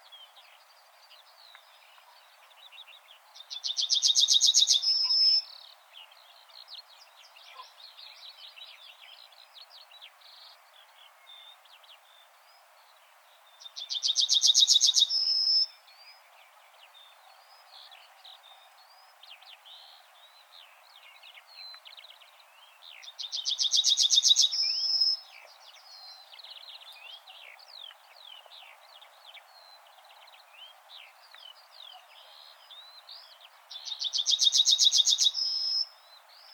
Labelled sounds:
Yellowhammer (Emberiza citrinella)
- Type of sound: song